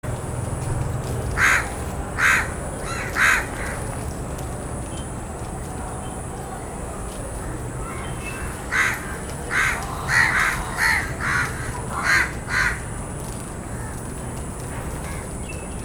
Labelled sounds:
House Crow (Corvus splendens)
- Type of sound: call, song
- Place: Bardez (near Calangute), North Goa, Goa, India
- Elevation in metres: 10
- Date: 2014-11-16 18:00